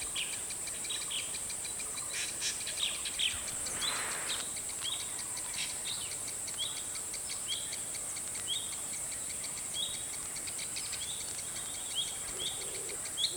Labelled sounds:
Ashy Drongo (Dicrurus leucophaeus)